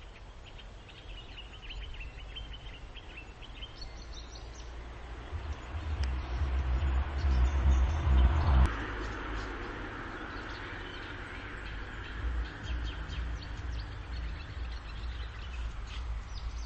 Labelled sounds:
Marsh Warbler (Acrocephalus palustris)
- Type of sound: song